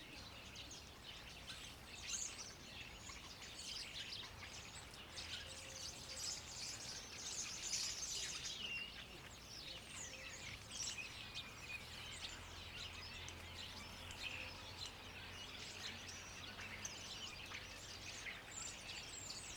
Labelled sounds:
Common Starling (Sturnus vulgaris)
- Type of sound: call